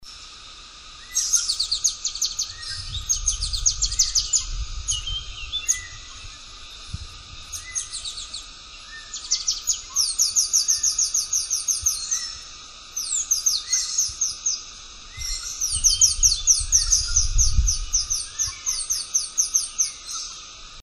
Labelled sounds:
Buru White-eye (Zosterops buruensis)
- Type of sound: song
- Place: Wamlana Village logging road, Buru, Moluccas, Indonesia
- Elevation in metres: 800
- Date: 2009-11-07 10:56
- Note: Background noise (cicadas) electronically reduced